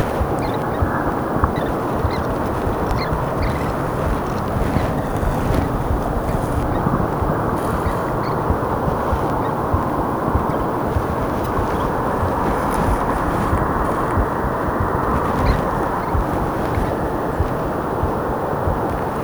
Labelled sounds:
Chestnut-collared Longspur (Calcarius ornatus)
- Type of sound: flight call
- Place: Griffith Park (near Los Angeles), Los Angeles County, California, United States
- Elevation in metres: 300
- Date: 2023-10-29 09:00